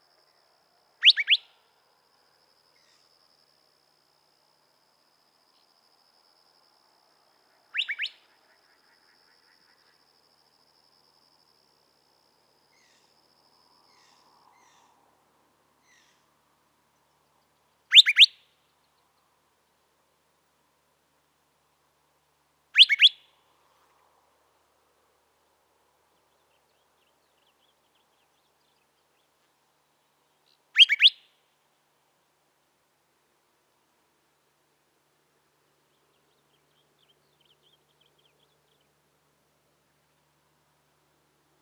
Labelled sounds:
Curve-billed Thrasher (Toxostoma curvirostre)
- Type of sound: call